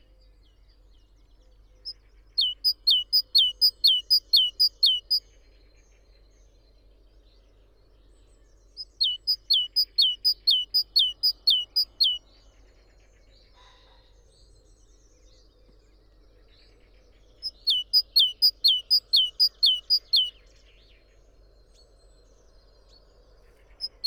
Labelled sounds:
Great Tit (Parus major)
- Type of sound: song